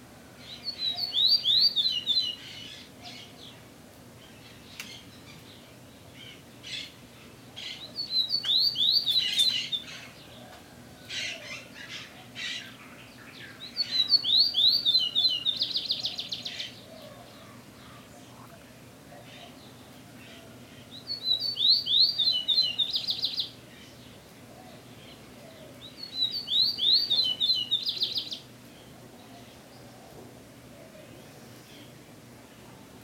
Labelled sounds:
Morelet's Seedeater (Sporophila morelleti)
- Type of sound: song